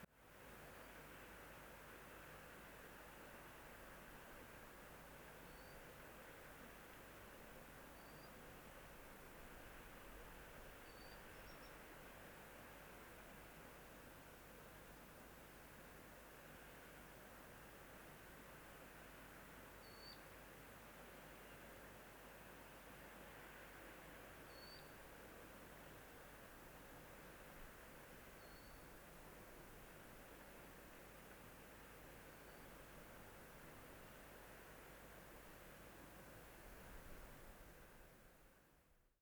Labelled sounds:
Common Sandpiper (Actitis hypoleucos)
- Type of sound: nocturnal flight call
- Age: adult
- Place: Rùm, Highland Council, Scotland, United Kingdom
- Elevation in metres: 10
- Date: 2021-04-29 04:24